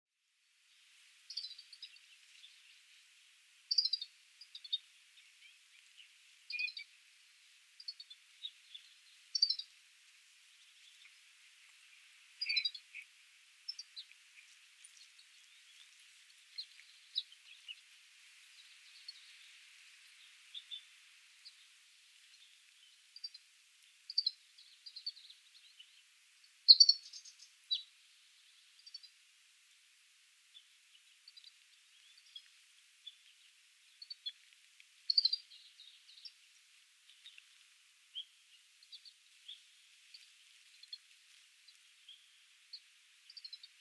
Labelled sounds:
Black-headed Greenfinch (Chloris ambigua)
- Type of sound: song
- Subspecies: ambigua
- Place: Heilongtan Park, Lijiang, Yunnan, China
- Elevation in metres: 2400
- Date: 2021-07-12 13:30